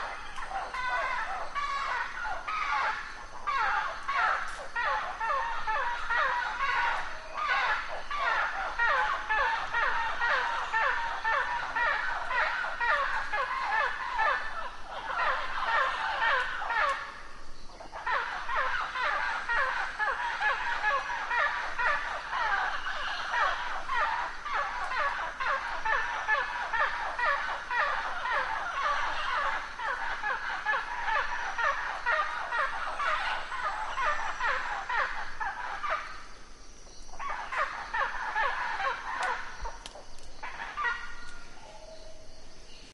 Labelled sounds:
Red-throated Caracara (Ibycter americanus)
- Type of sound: call